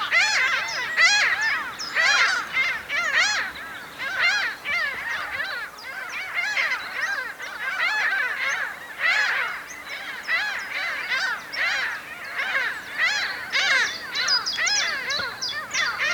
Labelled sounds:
Mediterranean Gull (Ichthyaetus melanocephalus)
- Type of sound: flight call